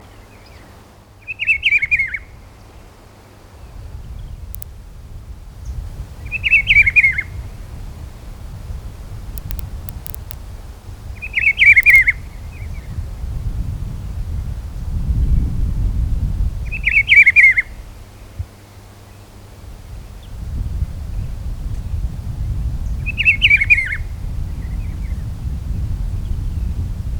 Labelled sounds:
Rufous-browed Peppershrike (Cyclarhis gujanensis)
- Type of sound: song
- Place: Samaipata, Santa Cruz, Bolivia
- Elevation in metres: 1500
- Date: 2001-11-11
- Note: series of 4 loud songs with lots of harmonics. Habitat: Dry forest, Scrub. Ref: CR02A484